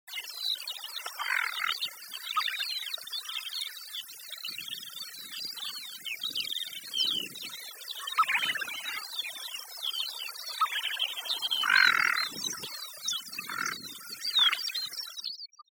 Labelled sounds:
Tufted Duck (Aythya fuligula)
- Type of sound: call, pair calls
- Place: Terrington Marsh, Norfolk, United Kingdom
- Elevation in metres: 3